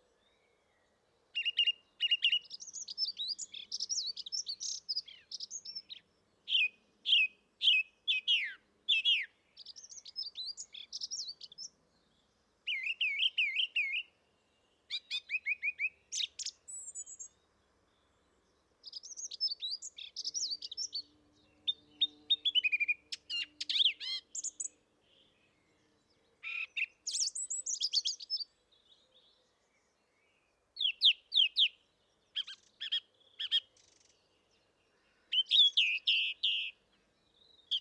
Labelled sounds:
Song Thrush (Turdus philomelos)